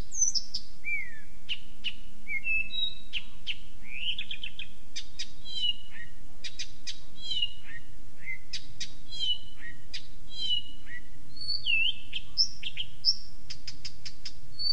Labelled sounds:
Blyth's Reed Warbler (Acrocephalus dumetorum)
- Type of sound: song